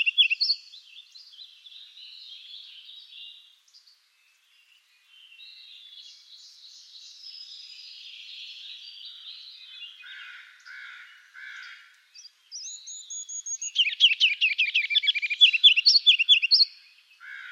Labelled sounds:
Ruby-crowned Kinglet (Corthylio calendula)
- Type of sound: song